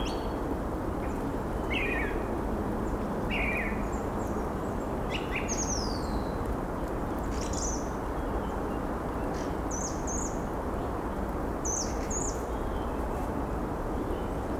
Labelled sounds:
Song Thrush (Turdus philomelos)